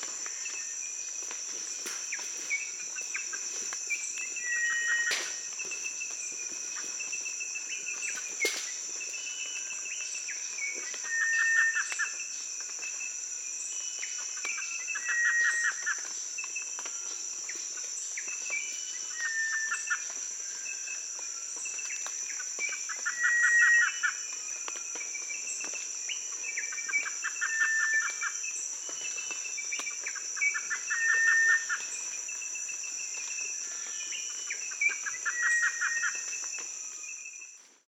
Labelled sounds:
Brown Illadopsis (Illadopsis fulvescens)
- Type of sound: song